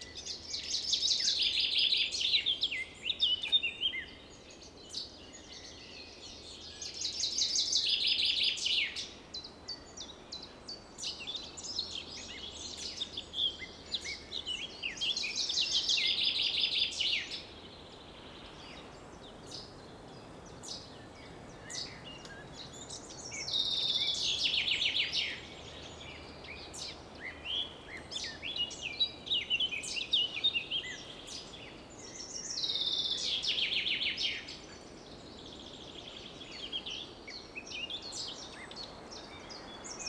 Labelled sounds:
Common Chaffinch (Fringilla coelebs)
- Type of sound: song